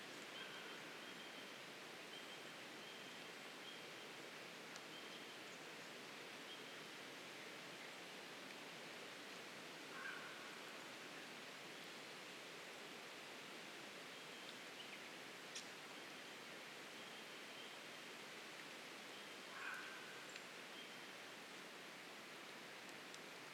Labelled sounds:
Red Wattlebird (Anthochaera carunculata)
- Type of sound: call